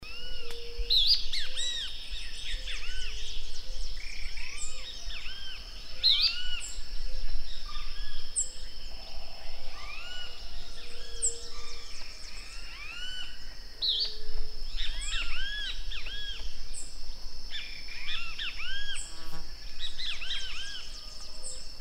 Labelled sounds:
Greenish Elaenia (Myiopagis viridicata)
- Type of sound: song
- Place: Reserva Ecológica de Guapi Açu (REGUA), RJ, Brazil
- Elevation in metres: 30
- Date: 2014-10-14 06:22
- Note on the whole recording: Sharp song notes from unseen bird (surprising, given quality of signal)